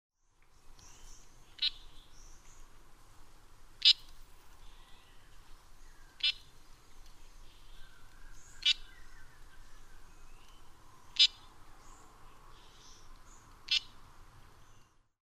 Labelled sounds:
Crested Drongo (Dicrurus forficatus)
- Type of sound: call
- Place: Zombitse-Vohibasia National Park, Toliara, Madagascar
- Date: 2012-10-19 09:00